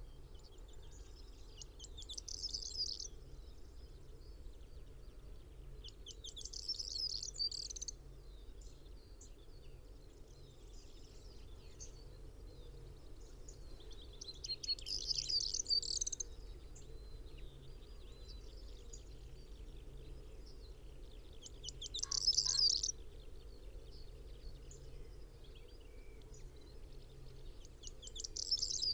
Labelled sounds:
Corn Bunting (Emberiza calandra)
- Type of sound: song